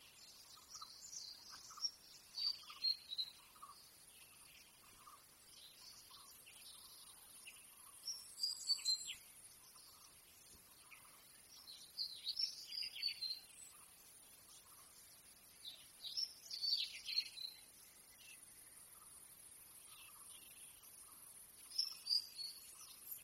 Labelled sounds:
White-throated Fantail (Rhipidura albicollis)
- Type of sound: song
- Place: Tapan Road, West Sumatra, Sumatra, Indonesia
- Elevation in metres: 1100
- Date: 2015-03-01 11:30